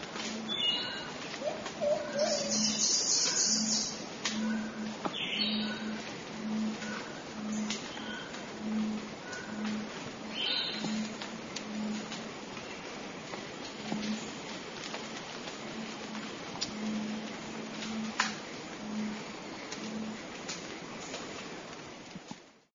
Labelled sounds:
Red-ruffed Fruitcrow (Pyroderus scutatus)
- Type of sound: song